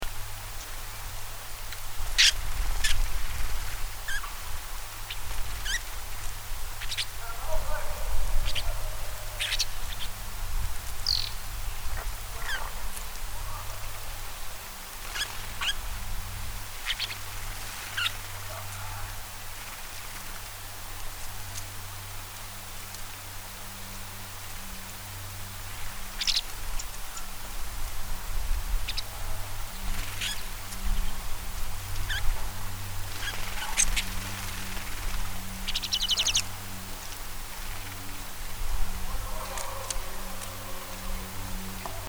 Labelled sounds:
Raimondi's Yellow Finch (Sicalis raimondii)
- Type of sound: call
- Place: Huarochirí, Departamento de Lima, Peru
- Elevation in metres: 1500
- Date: 2016-08-12 16:15